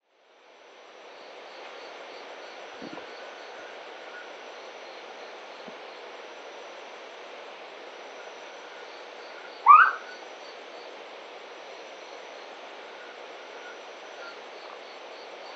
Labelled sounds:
Sunda Scops Owl (Otus lempiji)
- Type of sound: aberrant, song
- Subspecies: lempiji
- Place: Kecamatan Pakem, Kabupaten Sleman, Daerah Istimewa Yogyakarta, Indonesia
- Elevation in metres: 460
- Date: 2021-07-07 23:00
- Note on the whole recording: Zoom H5 + SGH-6 Shotgun Capsule. High pass filter 6dB at 450Hz and low pass filter 6db 5000 Hz, amplified to -3dB. Possibly an immature with imperfect call